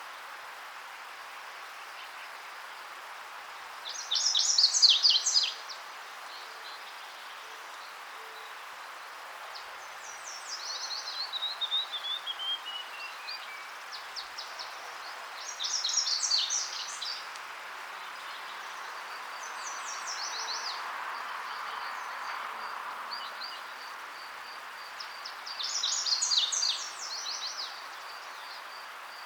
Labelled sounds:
Lazuli Bunting (Passerina amoena)
- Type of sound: song
- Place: Apple Valley Rd - east side, Boulder County, Colorado, United States
- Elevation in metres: 1600
- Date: 2017-05-11 13:28
- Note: A just arriving Lazuli Bunting singing from a shorter bush up slope from the road